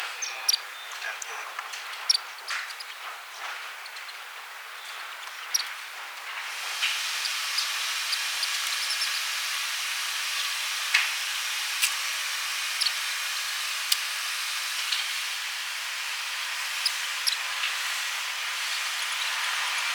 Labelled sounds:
Indian Silverbill (Euodice malabarica)
- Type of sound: alarm call, call
- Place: Cagnes-sur-Mer, Alpes-Maritimes, Provence-Alpes-Côte d'Azur, France
- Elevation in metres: 10
- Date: 2019-04-05 09:00